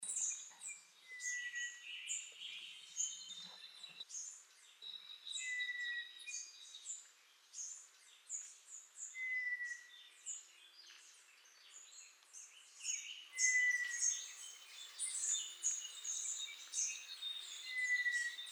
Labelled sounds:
Blue-crowned Chlorophonia (Chlorophonia occipitalis)
- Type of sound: call
- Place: Campamento El Triunfo, Chiapas, Mexico
- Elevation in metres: 2000
- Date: 2015-03-24 08:30